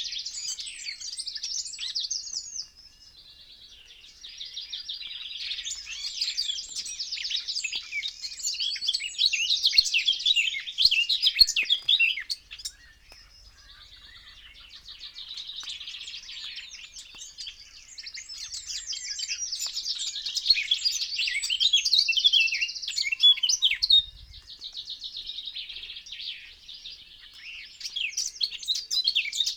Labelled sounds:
Eurasian Blackcap (Sylvia atricapilla)
- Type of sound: song